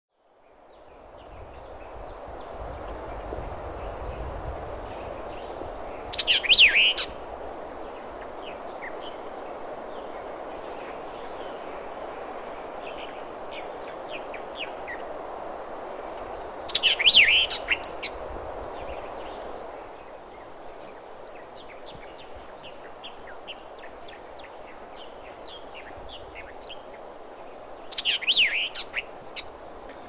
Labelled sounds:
Thick-billed Vireo (Vireo crassirostris)
- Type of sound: song
- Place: Abaco Island, Bahamas
- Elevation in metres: 0
- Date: 2008-04-28